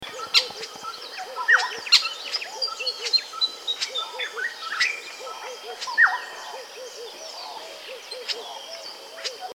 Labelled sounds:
Holub's Golden Weaver (Ploceus xanthops)
- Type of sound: call
- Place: Dzalamyama - s of lodge nr dambo, Central Region, Malawi
- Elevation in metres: 1200
- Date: 2015-11-27 07:31